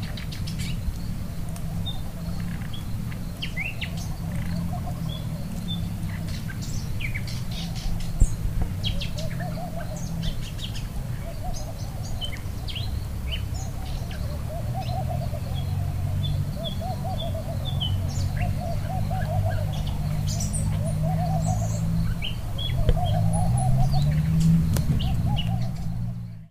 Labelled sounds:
Common Nightingale (Luscinia megarhynchos)
- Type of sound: song